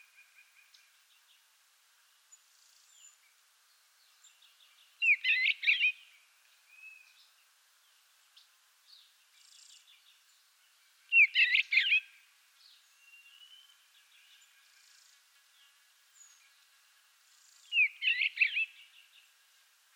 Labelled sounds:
Eastern Bluebird (Sialia sialis)
- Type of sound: song